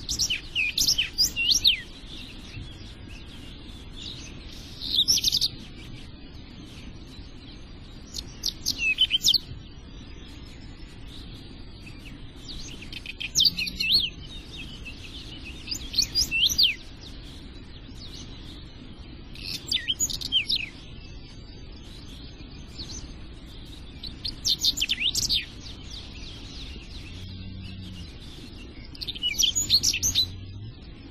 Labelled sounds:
Whinchat (Saxicola rubetra)